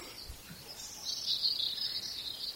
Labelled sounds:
Grey-headed Canary-flycatcher (Culicicapa ceylonensis)
- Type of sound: call, song
- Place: Mount Kerinci, West Sumatra, Sumatra, Indonesia
- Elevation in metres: 2100
- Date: 2015-02-26 11:00